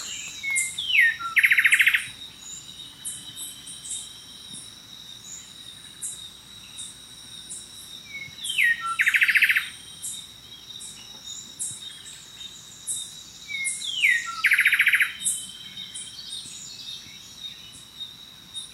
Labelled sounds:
Black-throated Wren (Pheugopedius atrogularis)
- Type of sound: song
- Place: La Fortuna (near El Castillo), San Carlos, Provincia de Alajuela, Costa Rica
- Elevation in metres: 650
- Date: 2019-03-20 08:00